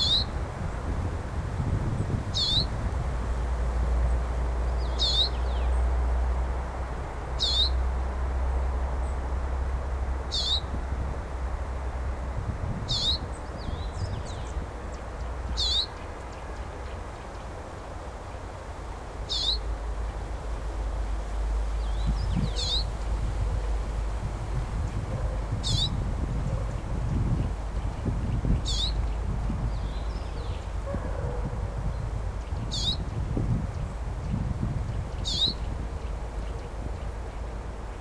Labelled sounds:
Common Rosefinch (Carpodacus erythrinus)
- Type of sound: begging call